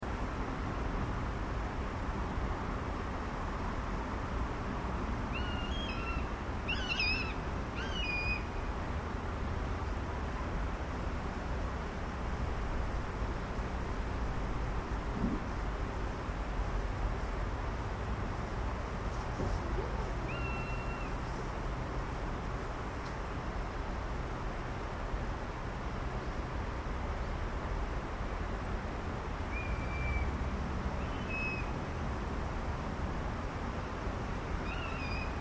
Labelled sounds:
Northern Goshawk (Accipiter gentilis)
- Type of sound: flight call
- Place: Vaulnaveys-le-Haut, Isère, Auvergne-Rhône-Alpes, France
- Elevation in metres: 1500
- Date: 2019-08-11 14:00
- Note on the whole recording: 3 autours survolant une forêt d'épicéas